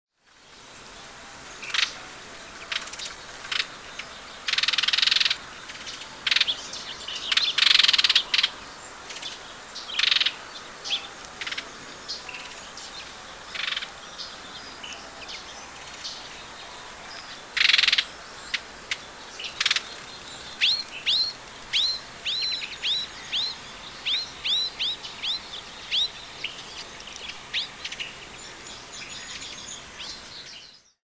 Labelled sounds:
Hooded Oriole (Icterus cucullatus)
- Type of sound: call, flight call
- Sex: male
- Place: Tijuana River Valley Regional Park Community Garden, San Diego County, California, United States
- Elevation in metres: 10
- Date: 2019-08-06 07:58
- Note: call series at end were in flight